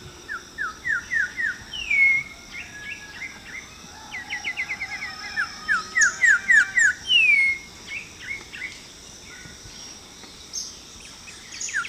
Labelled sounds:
Blue-grey Saltator (Saltator coerulescens)
- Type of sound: song